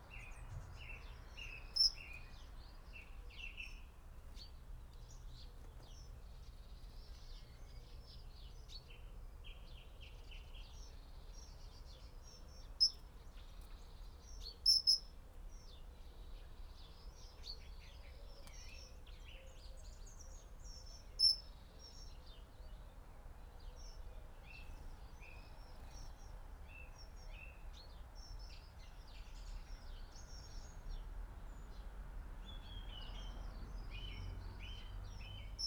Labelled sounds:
Dunnock (Prunella modularis)
- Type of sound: call
- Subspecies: occidentalis
- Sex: male
- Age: adult
- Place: Ryedale District (near Helperthorpe), North Yorkshire, England, United Kingdom
- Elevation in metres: 80
- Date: 2023-02-06 08:55
- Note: Dunnock call ... from an unattended time edited extended recording ... background noise